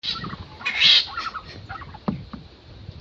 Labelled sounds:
Scaly Spurfowl (Pternistis squamatus)
- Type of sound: call
- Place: Arusha Np near fig tree point, Tanzania
- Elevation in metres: 4400
- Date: 2023-02-10 11:46